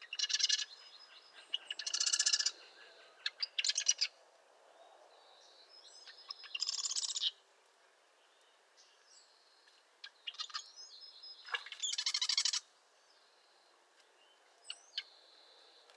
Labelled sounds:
Marsh Wren (Cistothorus palustris)
- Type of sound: song